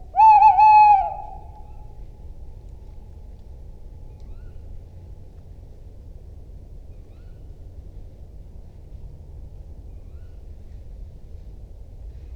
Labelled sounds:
Tawny Owl (Strix aluco)
- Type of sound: song